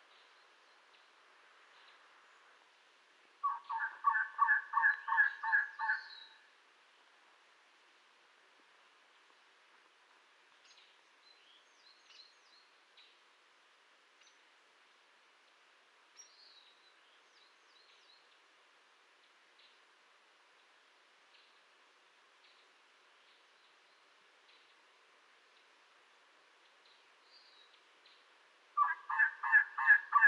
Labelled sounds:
Elegant Trogon (Trogon elegans)